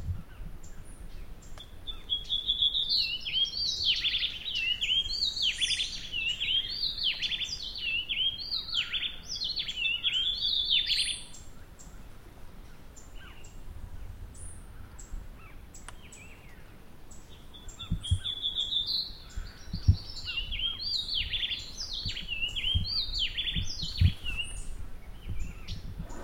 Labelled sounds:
Grey-and-gold Warbler (Myiothlypis fraseri)
- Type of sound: song